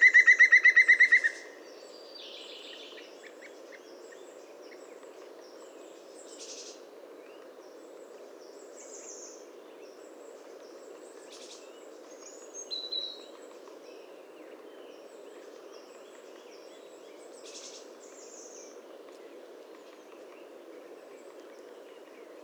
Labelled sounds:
Iberian Green Woodpecker (Picus sharpei)
- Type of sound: song